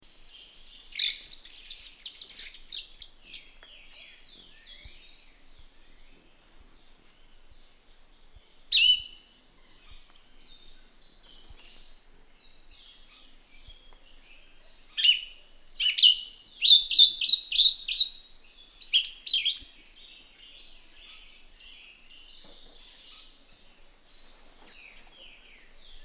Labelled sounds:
Yellow-legged Thrush (Turdus flavipes)
- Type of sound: canto
- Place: Trilha do Portal do Céu, Patrimonio da Penha-ES, Espírito Santo, Brazil
- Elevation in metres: 850
- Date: 2016-09-20 08:05